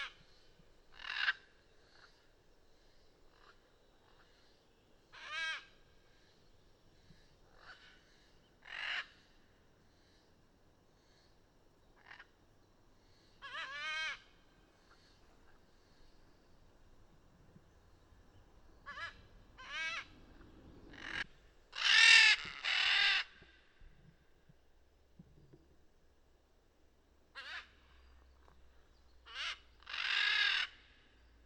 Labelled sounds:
Military Macaw (Ara militaris)
- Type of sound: call